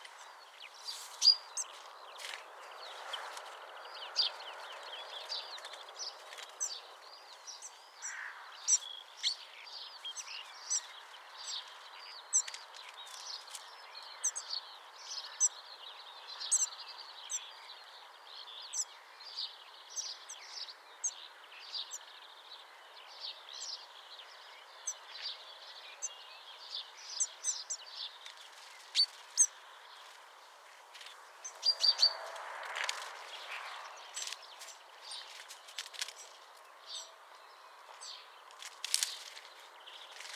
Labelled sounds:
Common Chaffinch (Fringilla coelebs)